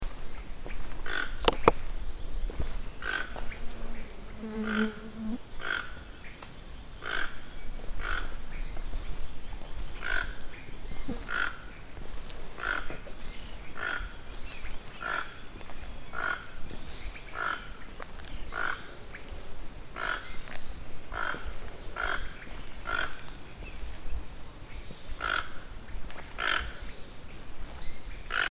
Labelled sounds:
Toco Toucan (Ramphastos toco)
- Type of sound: song
- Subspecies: albogularis
- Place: Mesada de Colmenas, PN Calilegua, Jujuy, Argentina
- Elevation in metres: 900
- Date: 2013-01-26 13:00